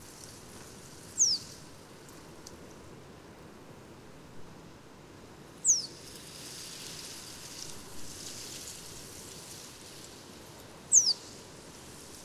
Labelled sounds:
Common Reed Bunting (Emberiza schoeniclus)
- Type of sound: flight call
- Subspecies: schoeniclus
- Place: Werbeliner See, Sachsen, Germany
- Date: 2017-12-10